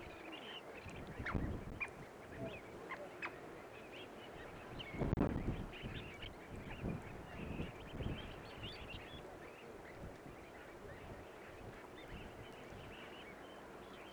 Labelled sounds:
Dunlin (Calidris alpina)